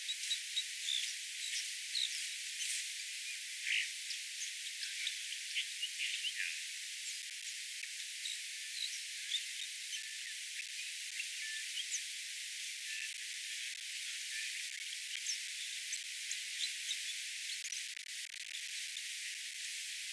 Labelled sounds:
Parrot Crossbill (Loxia pytyopsittacus)
- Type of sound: song
- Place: Leersum, Utrechtse Heuvelrug, Utrecht, Netherlands
- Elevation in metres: 10
- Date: 2017-10-14 13:00
- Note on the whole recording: Male softly singing (very low voice) perched in pine tree just before drinking in a small water hole